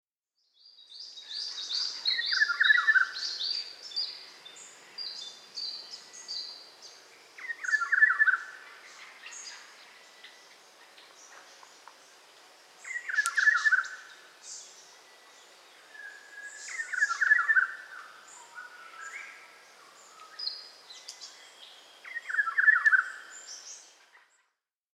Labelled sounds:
Olive-backed Oriole (Oriolus sagittatus)
- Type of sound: song
- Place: Royal National Park, New South Wales, Australia
- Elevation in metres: 100
- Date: 2013-04-09 08:30